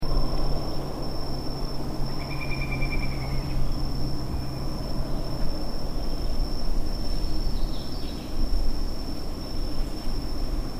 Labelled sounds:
Hook-billed Kite (Chondrohierax uncinatus)
- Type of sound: song
- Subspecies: uncinatus
- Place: Aguas Negras, PN Calilegua, Jujuy, Argentina
- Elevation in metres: 800
- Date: 2013-01-28 11:00